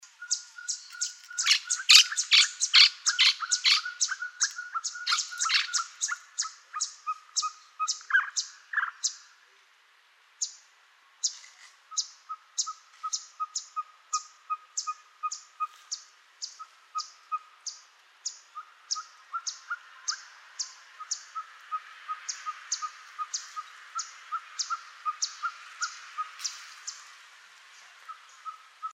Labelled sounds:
Ferruginous Pygmy Owl (Glaucidium brasilianum)
- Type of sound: call, song
- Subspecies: ridgwayi
- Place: near Arriaga, Chiapas, Mexico
- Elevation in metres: 100
- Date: 2015-03-30 14:42
- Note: two birds interacting after playback; major editing of hiss from wind and of voices; 1st of four recordings